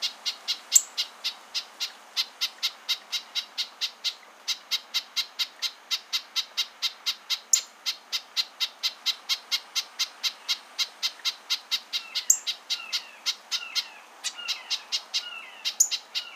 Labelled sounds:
White-eyed Vireo (Vireo griseus)
- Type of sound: alarm call